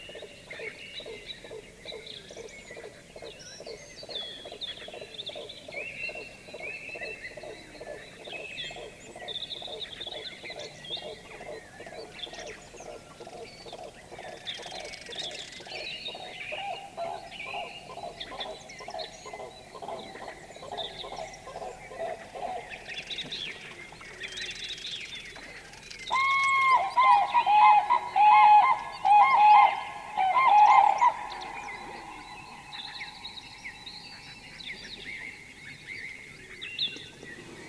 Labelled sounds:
Common Crane (Grus grus)
- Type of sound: song
- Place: Häcklebergsviken, Trögden, Uppsala län, Sweden
- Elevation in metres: 0
- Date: 2019-04-19 04:51
- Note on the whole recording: From the beginning of the recording an onwards, a low pitched call is heard from the Cranes (Grus grus) that slowly increases in volume and pitch. At 01:44 it transcends into the more regular call heard most often. I've heard this low pitched call many times, but rarely as regularly as at this site early in the morning. I get the impression that it's kind of a 'waking up' type call? In XC100633 it's suggested that this call is related to copulation, but I didn't see the birds